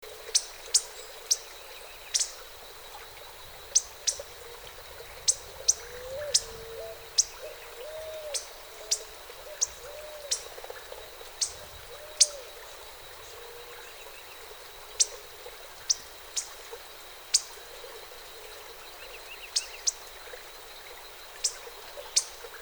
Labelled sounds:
Magpie Tanager (Cissopis leverianus)
- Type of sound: call
- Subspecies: major
- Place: Campo Bonito 2, Parana, Brazil
- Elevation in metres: 750
- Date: 2013-07-21 11:15